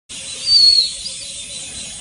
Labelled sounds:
Mrs. Hume's Pheasant (Syrmaticus humiae)
- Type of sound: call
- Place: Tambon Pong Nam Ron, Amphoe Fang, Chang Wat Chiang Mai, Thailand
- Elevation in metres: 1700
- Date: 2017-03-25 08:30